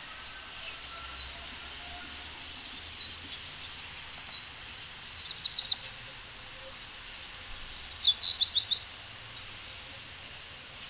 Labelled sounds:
Black Redstart (Phoenicurus ochruros)
- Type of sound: song